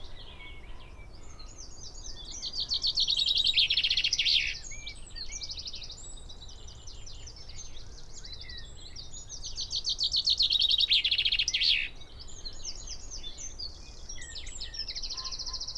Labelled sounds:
Common Chaffinch (Fringilla coelebs)
- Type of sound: song
- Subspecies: coelebs
- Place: Ryedale District, (near West Lutton), North Yorkshire, England, United Kingdom
- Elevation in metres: 100
- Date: 2020-04-20 05:37